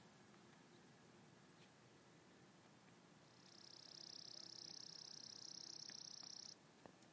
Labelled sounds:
Chipping Sparrow (Spizella passerina)
- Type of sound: song
- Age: adult
- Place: Great Meadow, UC Santa Cruz, Santa Cruz County, California, United States
- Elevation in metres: 200
- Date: 2019-06-28 19:49
- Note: This recording was not modified. I observed the bird only briefly visually, with enough time to write down key identifying characteristics like its reddish cap and the line through its eye. It was hopping in and around some shrubbery. This Chipping Sparrow was observed in an open grassland environment, with the largest plants being coyote brush and the occasional coast live oak. Notably, however, the meadow is close to both a developed area of campus (the recital hall and nearby areas) and a more typical forest, with coast redwood, tanoak, etc. I do not know the bird's sex. Lighting conditions were good, though approaching dusk